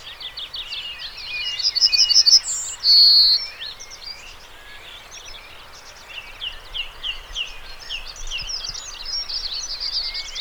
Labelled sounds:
Yellowhammer (Emberiza citrinella)
- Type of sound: song